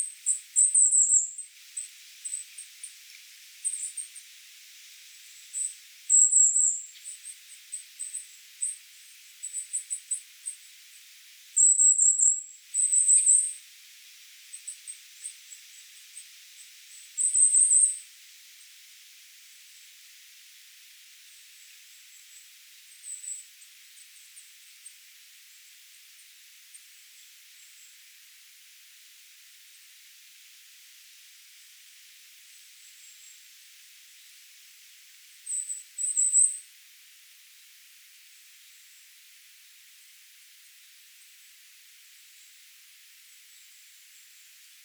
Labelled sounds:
Goldcrest (Regulus regulus)
- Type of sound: call